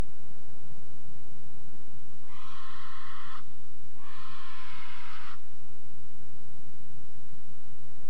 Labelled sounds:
Grey Heron (Ardea cinerea)
- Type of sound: flight call, screech
- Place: Ladys Island Chruch (near Our lady's Island), Wexford, County Wexford, Ireland
- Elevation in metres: 10
- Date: 2022-06-22 07:00